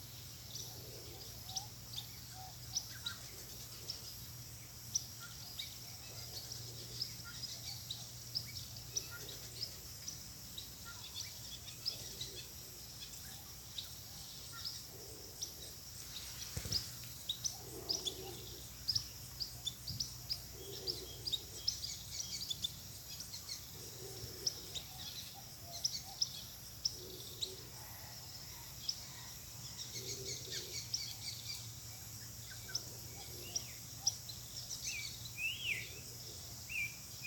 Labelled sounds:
Crimson Finch (Neochmia phaeton)